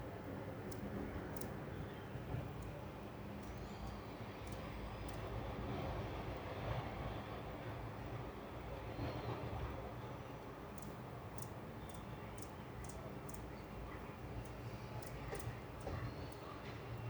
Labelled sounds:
Glittering-throated Emerald (Chionomesa fimbriata)
- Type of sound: flight call
- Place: Jardim Icaraí, Niterói, Rio de Janeiro, Brazil
- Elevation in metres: 0
- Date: 2021-08-23 12:00